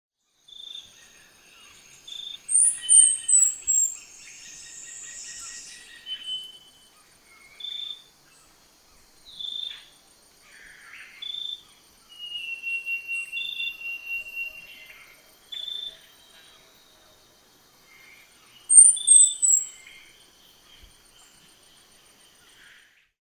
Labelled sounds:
Ecuadorian Piedtail (Phlogophilus hemileucurus)
- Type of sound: song
- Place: Wildsumaco, 5km NW Guagua Sumaco, Napo, Ecuador
- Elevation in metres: 1450
- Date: 2011-02-17 9:20
- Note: In primary forest. Natural vocalization